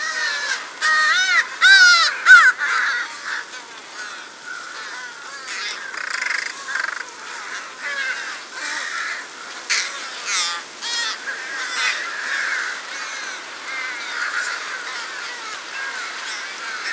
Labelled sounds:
American Crow (Corvus brachyrhynchos)
- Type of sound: call